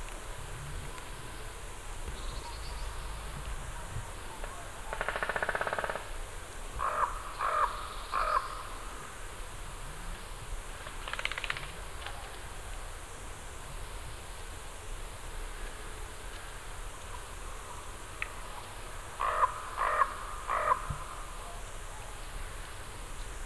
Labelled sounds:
Northern Raven (Corvus corax)
- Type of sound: call